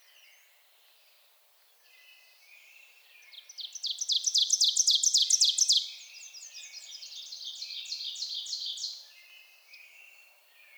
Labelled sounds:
Ovenbird (Seiurus aurocapilla)
- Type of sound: song